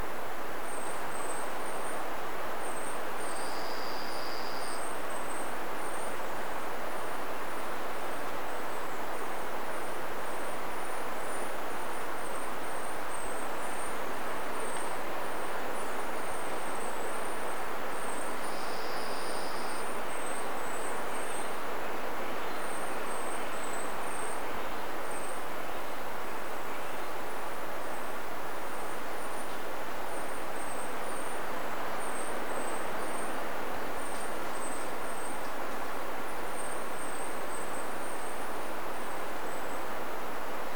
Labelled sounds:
Olive-striped Flycatcher (Mionectes olivaceus)
- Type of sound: song
- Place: Parque Regional Barbas-Bremen, Filandia, Quindio. Sector Barbas, Colombia
- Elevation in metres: 1800
- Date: 2007-11-19 09:25